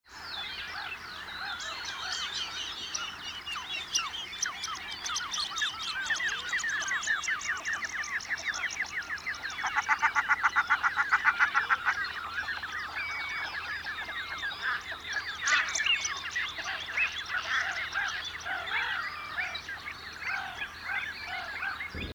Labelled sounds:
Common Shelduck (Tadorna tadorna)
- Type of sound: song
- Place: Mellby ör, Öland, Sweden
- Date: 2009-04-25